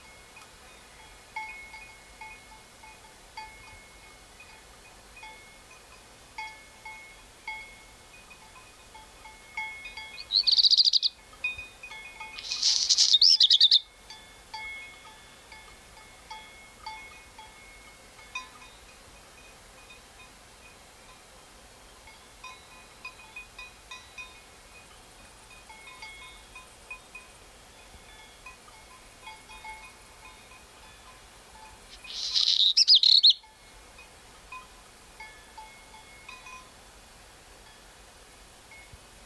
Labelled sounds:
Black Redstart (Phoenicurus ochruros)
- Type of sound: song